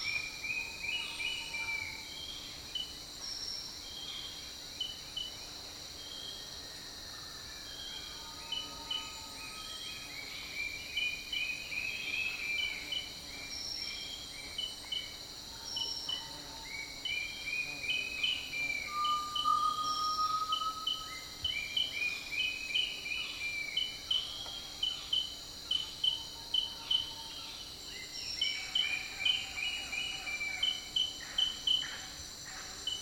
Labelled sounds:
Citron-bellied Attila (Attila citriniventris)